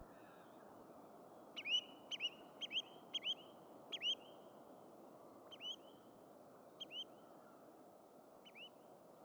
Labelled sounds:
Spotted Redshank (Tringa erythropus)
- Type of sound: flight call
- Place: Montsià (near Sant Jaume d'Enveja), Tarragona, Cataluña, Spain
- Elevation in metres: 0
- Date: 2024-01-14 14:00